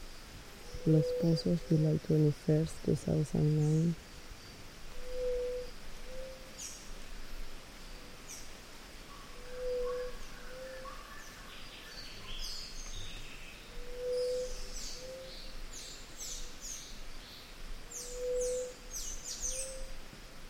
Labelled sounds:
Azuero Dove (Leptotila battyi)
- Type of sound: song
- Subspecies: battyi
- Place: Los Pozos Trail, Coiba Island, Coiba National Park, Veraguas, Panama
- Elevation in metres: 10
- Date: 2009-07-21